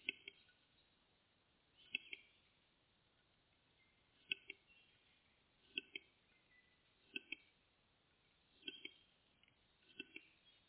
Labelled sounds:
Western Capercaillie (Tetrao urogallus)
- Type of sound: song